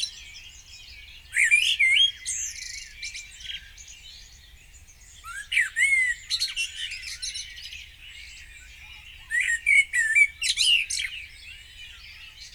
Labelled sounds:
Common Blackbird (Turdus merula)
- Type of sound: song